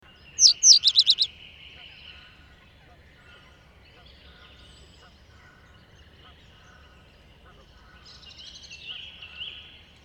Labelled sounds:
Common Reed Bunting (Emberiza schoeniclus)
- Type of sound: song
- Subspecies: schoeniclus
- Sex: male
- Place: Jaulnes, Seine-et-Marne, Île-de-France, France
- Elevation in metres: 50
- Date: 2016-03-24 09:00
- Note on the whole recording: Same bird than XC309177 and XC309180